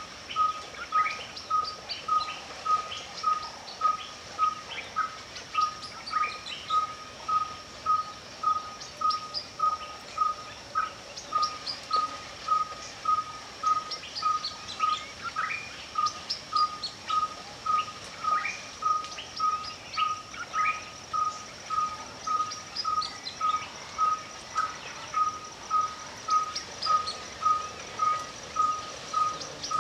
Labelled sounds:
Yellow-fronted Tinkerbird (Pogoniulus chrysoconus)
- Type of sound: song